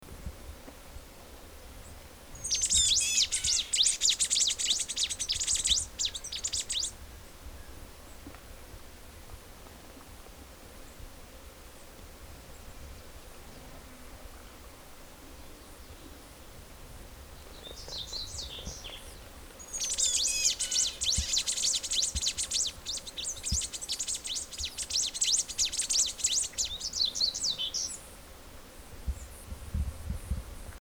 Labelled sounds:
Cinereous Warbling Finch (Microspingus cinereus)
- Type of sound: song
- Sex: female, male
- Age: adult
- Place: Botumirim, Minas Gerais, Brazil
- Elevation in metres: 700
- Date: 2022-02-27 07:00